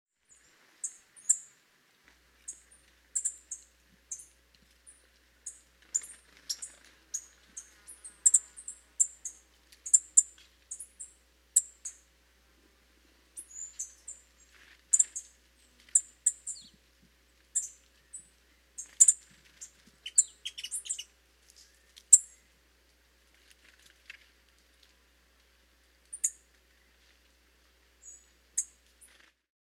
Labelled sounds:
Common Bush Tanager (Chlorospingus flavopectus)
- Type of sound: call
- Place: Fortuna forest reserve, Panama
- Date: 2015-03-05 10:00